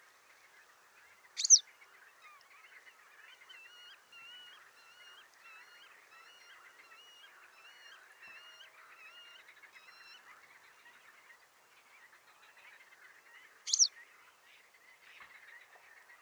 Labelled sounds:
Western Yellow Wagtail (Motacilla flava)
- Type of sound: song
- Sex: male
- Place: Arrondissement des Sables-d'Olonne (near La Barre-de-Monts), Vendée, Pays de la Loire, le Champ Fourny, France
- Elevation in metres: 0
- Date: 2021-04-20 17:29